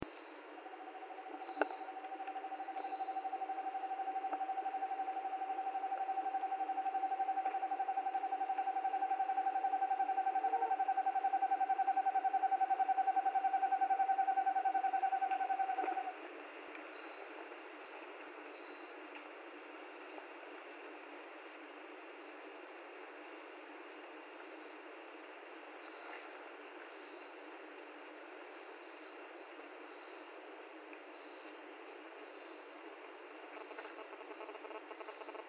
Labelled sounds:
Black-capped Screech Owl (Megascops atricapilla)
- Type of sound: song
- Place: Gameleira, State of Pernambuco, Brazil
- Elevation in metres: 180
- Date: 2019-01-04 18:35